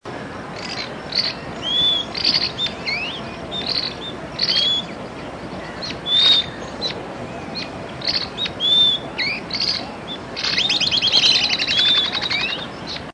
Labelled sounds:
Southern Beardless Tyrannulet (Camptostoma obsoletum)
- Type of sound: call, song
- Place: Porteiras, Altinho, Pernambuco, Brazil
- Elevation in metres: 460
- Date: 2005-12-26 07:10